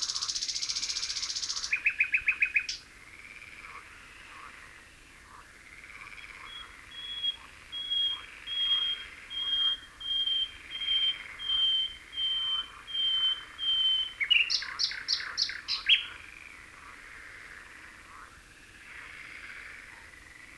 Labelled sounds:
Common Nightingale (Luscinia megarhynchos)
- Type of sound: song